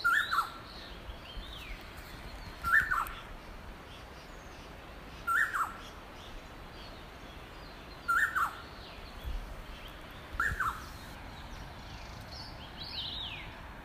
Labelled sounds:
Black-necklaced Scimitar Babbler (Erythrogenys erythrocnemis)
- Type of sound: song